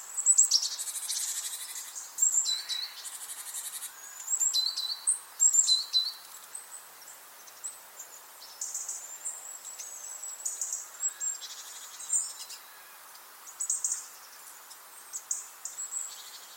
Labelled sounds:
Great Tit (Parus major)
- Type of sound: call
- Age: adult, juvenile
- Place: Convento Franciscano de Montariol, São Victor, Braga, Portugal
- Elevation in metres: 260
- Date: 2021-09-16 09:19